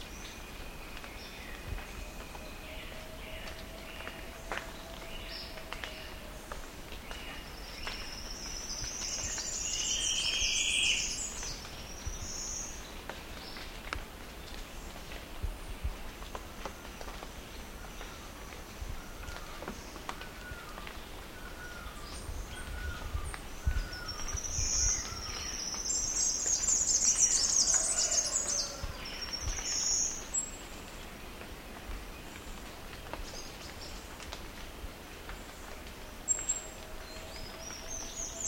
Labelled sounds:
Three-striped Warbler (Basileuterus tristriatus)